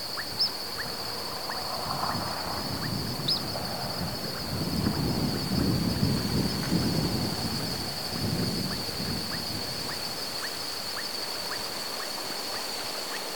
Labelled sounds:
Scarlet Flycatcher (Pyrocephalus rubinus)
- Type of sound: song